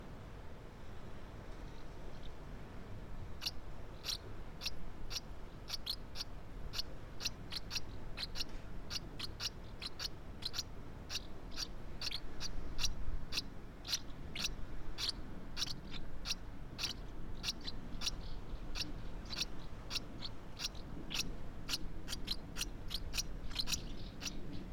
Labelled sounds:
Common House Martin (Delichon urbicum)
- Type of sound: begging call, flight call
- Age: adult, nestling
- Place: Det Grå Fyr, Skagen, Frederikshavn Municipality, Nordjylland, Denmark
- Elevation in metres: 0
- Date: 2022-08-10 08:15
- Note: Nestlings begging shortly before leaving the nest, adults flying around close by